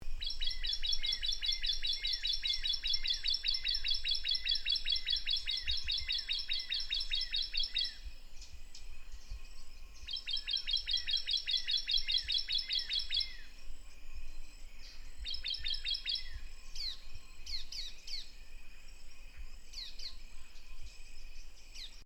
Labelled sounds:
Banded Prinia (Prinia bairdii)
- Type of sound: call, song
- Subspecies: bairdii
- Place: Rumpi Hills northwest of Dikome Balue, Cameroon
- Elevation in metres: 1400
- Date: 2015-03-21 07:30
- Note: Pair of Prinia bairdii singing in roadside vegetation in submontane forest. There calls towards the end of the recording from the same individuals before they fly away